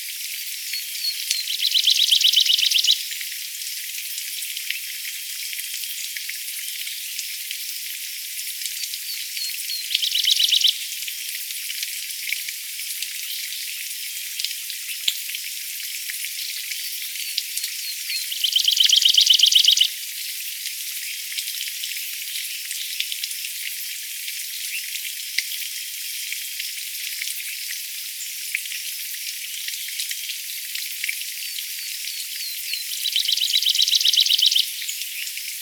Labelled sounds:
Cinnamon Bracken Warbler (Bradypterus cinnamomeus)
- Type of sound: song
- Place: Rock wall, Chita Forest, southern Udzungwa Scarp (btw Funo and Suni camps), Tanzania
- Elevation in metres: 1348
- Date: 2019-07-09 13:32